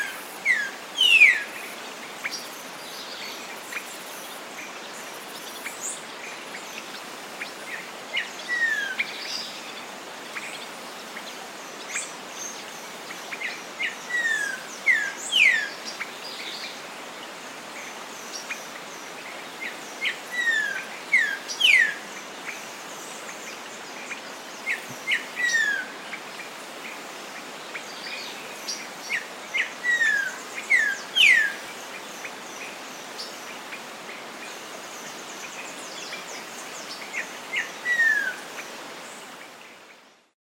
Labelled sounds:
Blue-grey Saltator (Saltator coerulescens)
- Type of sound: song